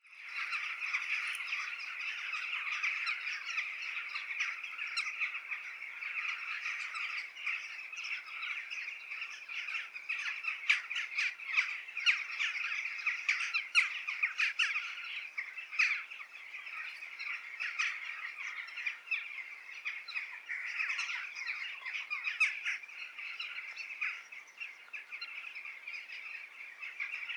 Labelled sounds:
Western Jackdaw (Coloeus monedula)
- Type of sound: call
- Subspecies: spermologus
- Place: Malvern, Worcestershire, England, United Kingdom
- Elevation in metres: 60
- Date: 2021-12-12 15:15